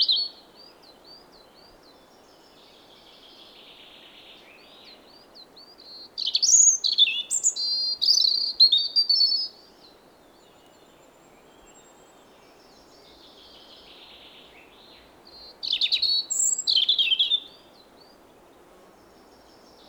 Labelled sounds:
European Robin (Erithacus rubecula)
- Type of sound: song